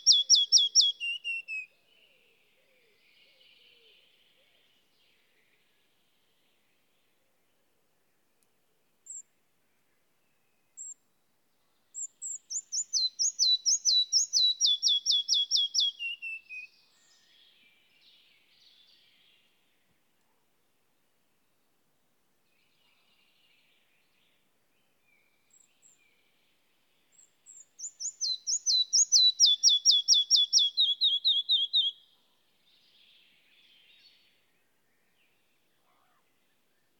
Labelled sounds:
Red-breasted Flycatcher (Ficedula parva)
- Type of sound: song